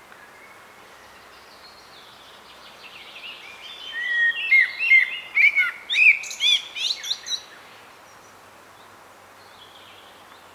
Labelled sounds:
Common Blackbird (Turdus merula)
- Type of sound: song